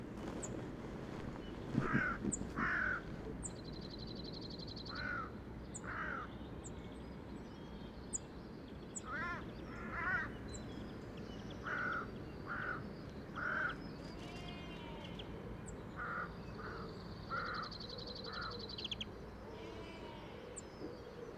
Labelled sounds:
Cirl Bunting (Emberiza cirlus)
- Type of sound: call
- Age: adult
- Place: RSPB Labrador Bay (near Shaldon), Devon, England, United Kingdom
- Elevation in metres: 130
- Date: 2023-03-18 15:00